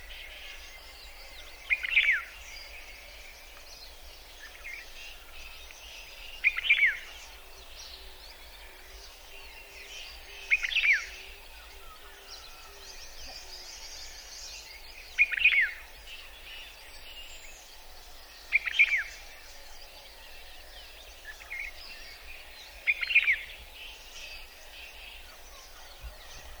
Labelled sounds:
Red-vented Bulbul (Pycnonotus cafer)
- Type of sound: song
- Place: Corbett NP, Uttaranchal, India
- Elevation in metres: 600
- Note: Shared by Bob Planqué, on behalf of Jean